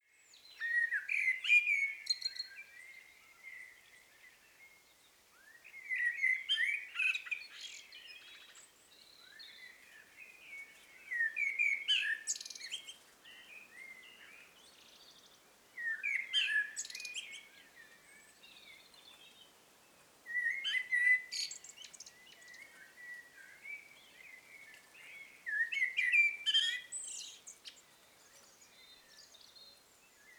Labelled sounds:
Common Blackbird (Turdus merula)
- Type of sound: song
- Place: Caniac-du-Causse, Lot, Occitanie, France
- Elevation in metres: 340
- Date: 2021-04-17 20:15
- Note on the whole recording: High-pass filtered (1250Hz, 6dB). r4r + em172 xlr clippy stereo